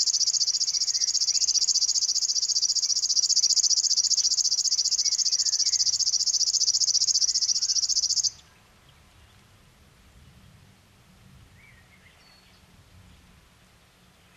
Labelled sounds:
River Warbler (Locustella fluviatilis)
- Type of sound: song